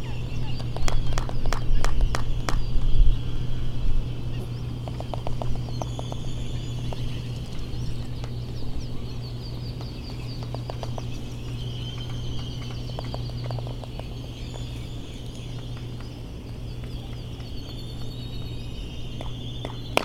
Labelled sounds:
Laysan Albatross (Phoebastria immutabilis)